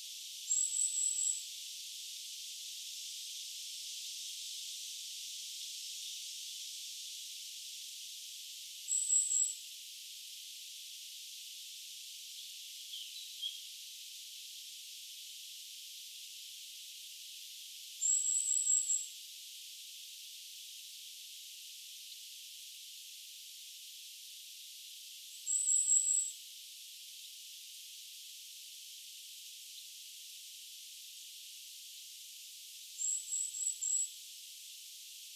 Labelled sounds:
Goldcrest (Regulus regulus)
- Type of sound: call